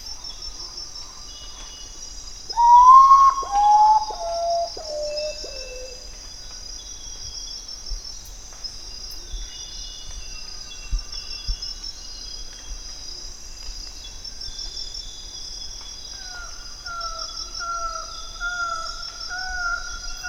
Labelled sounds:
Common Potoo (Nyctibius griseus)
- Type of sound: song